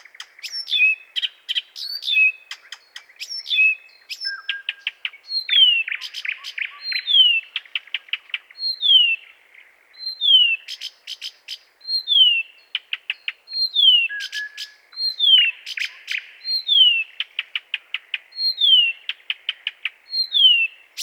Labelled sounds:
Blyth's Reed Warbler (Acrocephalus dumetorum)
- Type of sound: song